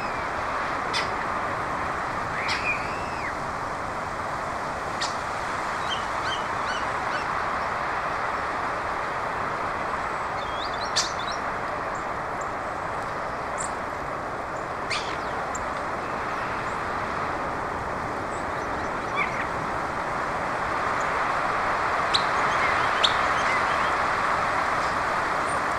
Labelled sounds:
Common Starling (Sturnus vulgaris)
- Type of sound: song